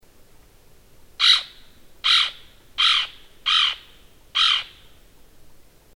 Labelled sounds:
Australian Owlet-nightjar (Aegotheles cristatus)
- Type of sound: call
- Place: Mungo National Park, New South Wales, Australia
- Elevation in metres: 70
- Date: 2015-05-04 02:30
- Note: Recorded in a small patch of Mallee woodland. Excerpt from an overnight recording. Amplified significantly in post, but no EQ